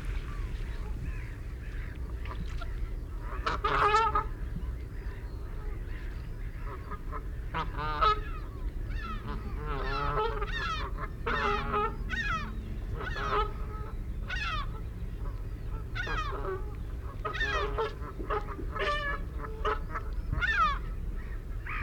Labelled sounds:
Canada Goose (Branta canadensis)
- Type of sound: call